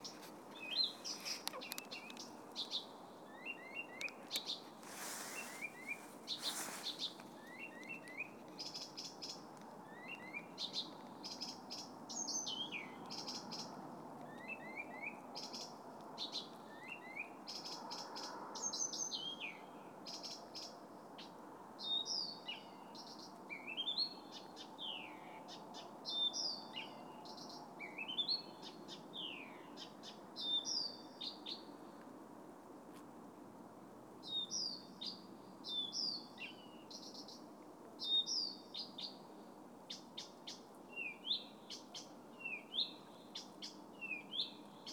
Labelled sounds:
Blyth's Reed Warbler (Acrocephalus dumetorum)
- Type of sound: song
- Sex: male
- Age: adult
- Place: Stilla, Lillestrøm, Viken, Norway
- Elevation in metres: 110
- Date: 2020-06-14 01:00